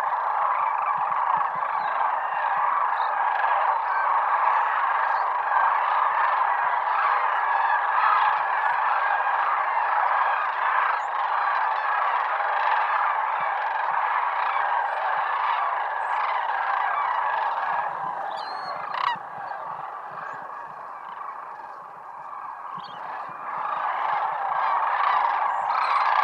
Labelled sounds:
Sandhill Crane (Antigone canadensis)
- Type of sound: call